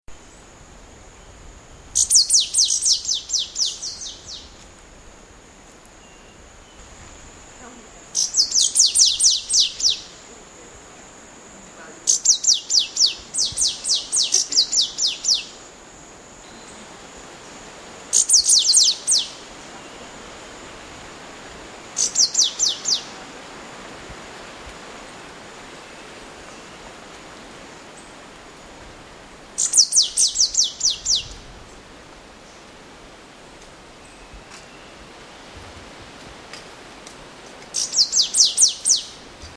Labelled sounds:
Black-faced Grosbeak (Caryothraustes poliogaster)
- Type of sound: call
- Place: Altos del Maria, Panama
- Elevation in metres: 950
- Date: 2008-03-04 13:00